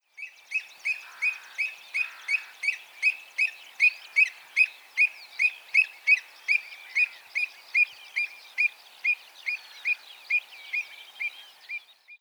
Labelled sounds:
Pied Avocet (Recurvirostra avosetta)
- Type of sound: alarm call
- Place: Coastal meadows near Põgari-Sassi, Estonia
- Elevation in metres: 0
- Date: 2021-06-04 08:00